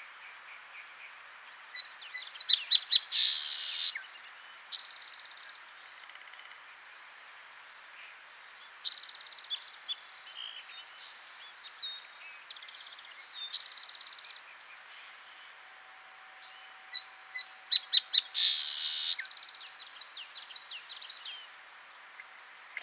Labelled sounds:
Song Sparrow (Melospiza melodia)
- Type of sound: song